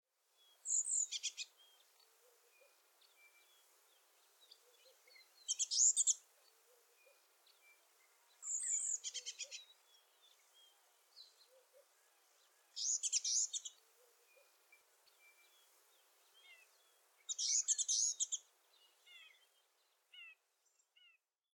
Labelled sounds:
Fiscal Flycatcher (Melaenornis silens)
- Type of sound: call
- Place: JB Marks Local Municipality (near Buffelsvallei), Southern DC, North West, South Africa
- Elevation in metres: 1400
- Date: 2022-03-27 09:00